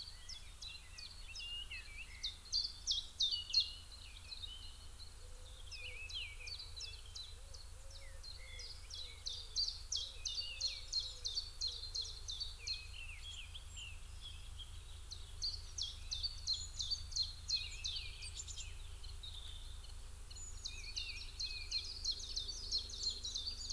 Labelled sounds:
Common Chiffchaff (Phylloscopus collybita)
- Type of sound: song